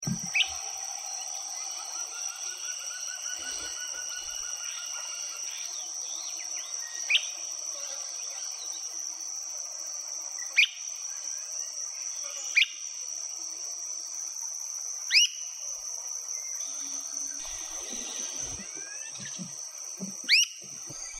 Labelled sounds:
Nutting's Flycatcher (Myiarchus nuttingi)
- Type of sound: call
- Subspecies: inquietus
- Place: Nayarit, Mexico
- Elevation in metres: 45
- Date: 2013-12-13 09:30
- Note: Along a river wash, bursera trees in a two track road, corn field a teak forest. Recordings made with marantz PMD661 and a Sennheizer unidirectional microphone ME67